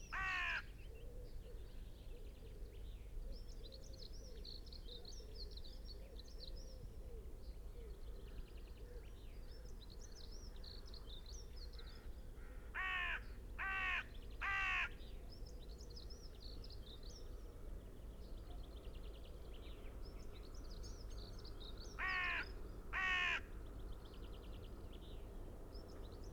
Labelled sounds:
Carrion Crow (Corvus corone)